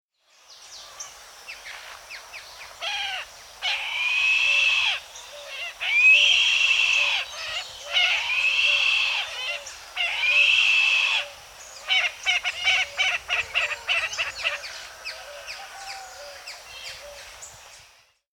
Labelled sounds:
Yellow-headed Caracara (Milvago chimachima)
- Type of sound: call
- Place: Mana Dulce, Cundinamarca, Colombia
- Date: 2010-01-05 09:00